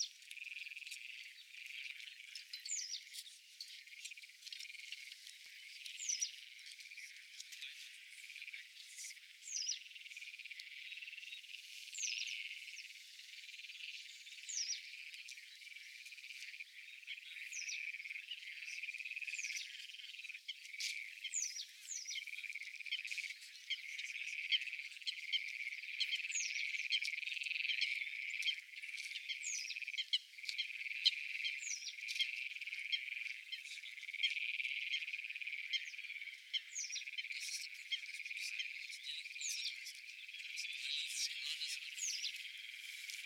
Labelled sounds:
Citrine Wagtail (Motacilla citreola)
- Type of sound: call